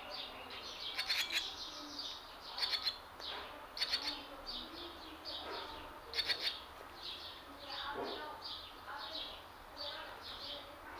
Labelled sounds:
Barn Swallow (Hirundo rustica)
- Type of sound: begging call